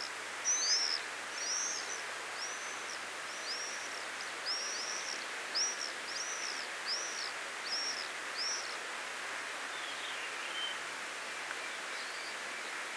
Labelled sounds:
Pallid Swift (Apus pallidus)
- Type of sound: flight call